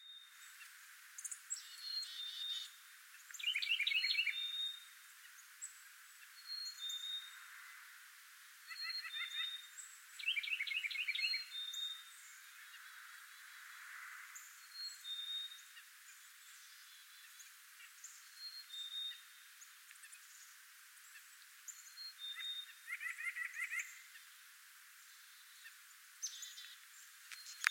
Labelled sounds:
Carolina Wren (Thryothorus ludovicianus)
- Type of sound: song
- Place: Peterborough, Peterborough County, Ontario, Canada
- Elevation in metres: 220
- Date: 2015-01-21 7:50
- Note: This is at the northern edge of the range for this species. This bird has been heard on and off since September. -18 degrees Celcius outside but still singing. Recording taken from 15 ft. This was the second version of its song I heard